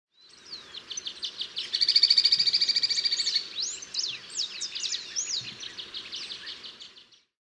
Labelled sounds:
Checkered Woodpecker (Veniliornis mixtus)
- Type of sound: call
- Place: North of Cafayate, Salta, Argentina
- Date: 2013-10-14 10:00